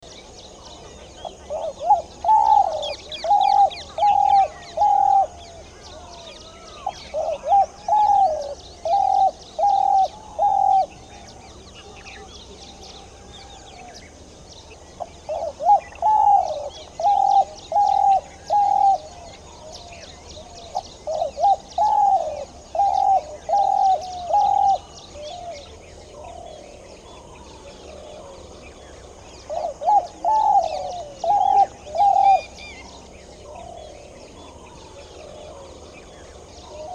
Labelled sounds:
Spotted Dove (Spilopelia chinensis)
- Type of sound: song
- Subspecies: suratensis
- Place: Tissamaharama, Hambantota, Southern Province, Sri Lanka
- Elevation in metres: 30
- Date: 2014-04-03 06:10